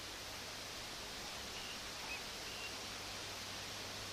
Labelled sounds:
Sandwich Tern (Thalasseus sandvicensis)
- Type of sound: nocturnal flight call
- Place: Pléhédel, Côtes-d'Armor, Bretagne, France
- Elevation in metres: 90
- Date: 2020-09-17 00:00